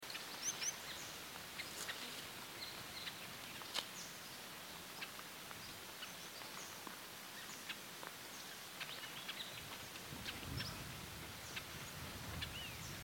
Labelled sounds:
Long-tailed Finch (Poephila acuticauda)
- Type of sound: call
- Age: juvenile
- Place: Nitmiluk, Roper Gulf Region, Northern Territory, Australia
- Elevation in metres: 150
- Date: 2023-07-03 16:30